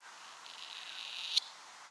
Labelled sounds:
Grey Partridge (Perdix perdix)
- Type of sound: song
- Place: Main-Kinzig-Kreis (near Hanau), Darmstadt, Hessen, Germany
- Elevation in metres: 140
- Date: 2019-02-15 19:00
- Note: high pass filter, from mono recording